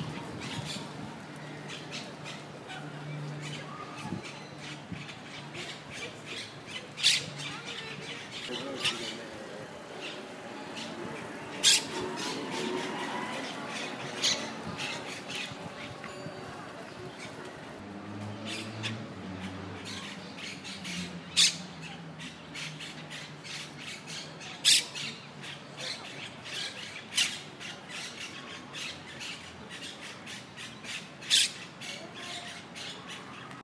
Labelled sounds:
Rose-ringed Parakeet (Psittacula krameri)
- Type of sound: call